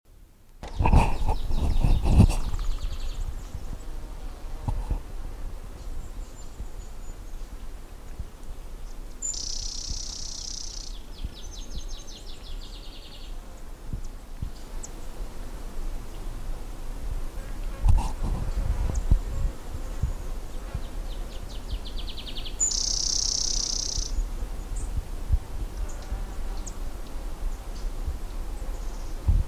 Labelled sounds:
White-sided Flowerpiercer (Diglossa albilatera)